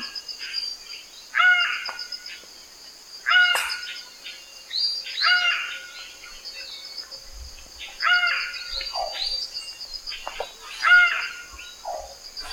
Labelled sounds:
Flores Crow (Corvus florensis)
- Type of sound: call